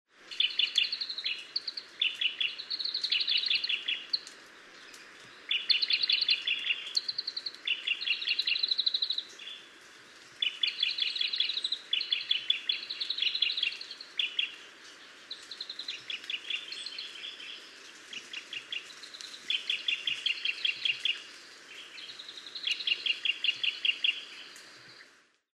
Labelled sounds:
Bar-throated Apalis (Apalis thoracica)